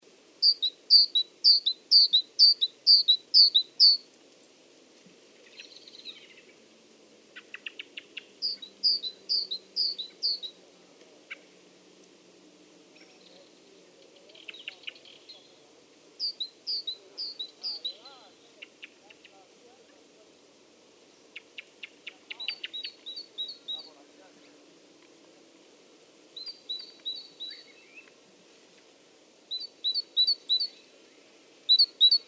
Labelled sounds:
Great Tit (Parus major)
- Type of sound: song
- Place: Torrent de l'Illa, Montserrat, Catalunya, Spain
- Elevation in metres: 600
- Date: 2012-02-25 9:25